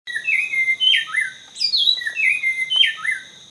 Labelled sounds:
Sooty-headed Wren (Pheugopedius spadix)
- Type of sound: song
- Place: La Vega, Cundinamarca, Colombia
- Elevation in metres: 1300
- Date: 2022-11-14 08:00